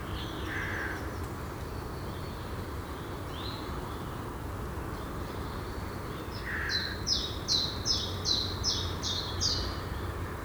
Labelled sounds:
Lady Amherst's Pheasant (Chrysolophus amherstiae)
- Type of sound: call